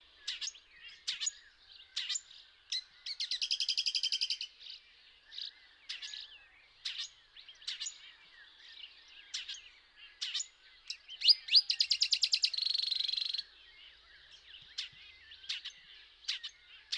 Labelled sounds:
White-throated Towhee (Melozone albicollis)
- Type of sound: call, song
- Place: Oaxaca, San Augustin Etla, terreno de Golf, Mexico
- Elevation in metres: 1700
- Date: 2020-04-29 06:30
- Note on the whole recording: wildtronics mono amplified tascam DR05 Aufilter a -1.5 and Normalized at -10db